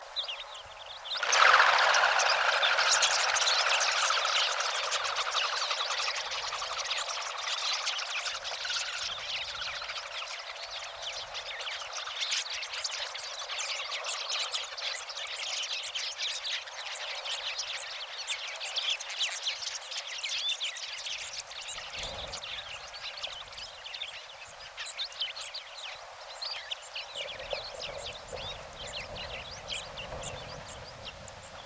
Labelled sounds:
Black Siskin (Spinus atratus)
- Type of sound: song
- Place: Junin Lake, Junín, Peru
- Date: 2008-08-01 08:30
- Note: ID certainty 100%. (Archiv. tape 535 side A track 71 seq. B)